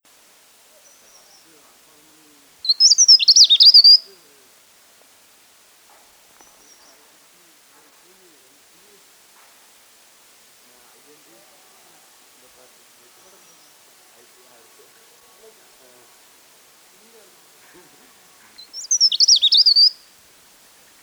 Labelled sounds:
Scaly-breasted Cupwing (Pnoepyga albiventer)
- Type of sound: song
- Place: Darjeeling, Jalpaiguri Division, West Bengal, India
- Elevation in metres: 2300
- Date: 1989-05-13 09:20
- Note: One in undergrowth of ferns in conifer forest at base of Tiger Hill